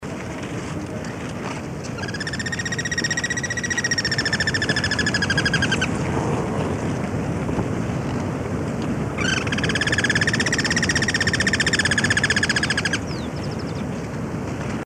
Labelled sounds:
Guira Cuckoo (Guira guira)
- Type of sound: call from a bird in a group, after playback
- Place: Chuquisaca: 22 km N Sopachuy, Bolivia
- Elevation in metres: 2250
- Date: 1995-03-28
- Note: Farmland. Ref.: NK CXB 128-130